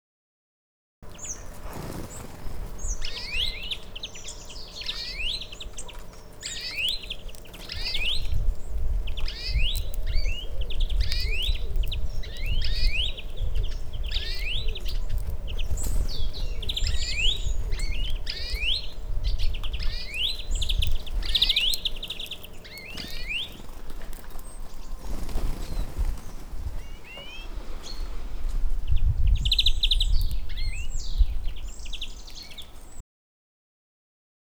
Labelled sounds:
European Greenfinch (Chloris chloris)
- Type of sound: call
- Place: Gmina Lipowiec Kościelny (near Mława), Mława County, Masovian Voivodeship, Poland
- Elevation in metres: 140
- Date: 2021-04-04 12:00